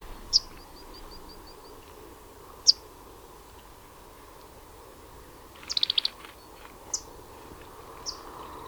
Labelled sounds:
Yellowhammer (Emberiza citrinella)
- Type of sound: call
- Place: Vuontee, Laukaa, Central Finland, Finland
- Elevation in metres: 90
- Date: 2015-04-06 07:00